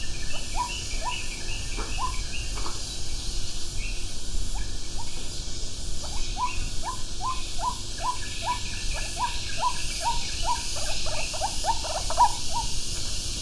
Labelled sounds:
White-breasted Waterhen (Amaurornis phoenicurus)
- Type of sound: song